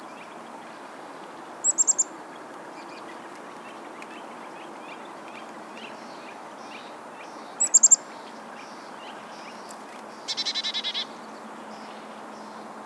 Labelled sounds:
Black-capped Chickadee (Poecile atricapillus)
- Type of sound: call
- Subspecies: occidentalis
- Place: Marymoor Park, King County, Washington, United States
- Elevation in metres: 10
- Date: 2015-02-13 11:05